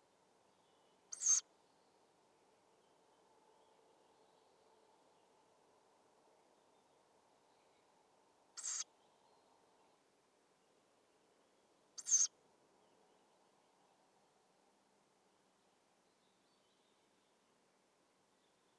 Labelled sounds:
Tawny Owl (Strix aluco)
- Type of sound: begging call